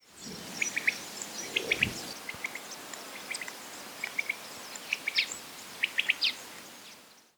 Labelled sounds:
Common Quail (Coturnix coturnix)
- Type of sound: call
- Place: Klerksdorp, Southern DC, North West, South Africa
- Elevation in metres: 1400
- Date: 2019-03-30 09:30
- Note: Calling from newly harvested field